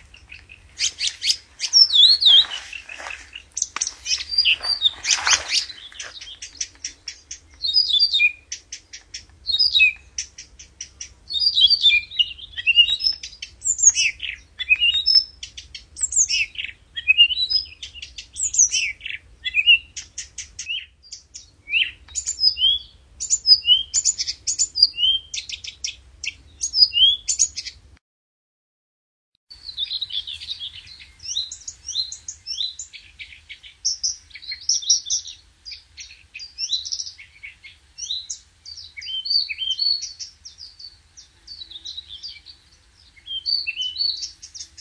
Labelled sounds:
Blyth's Reed Warbler (Acrocephalus dumetorum)
- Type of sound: song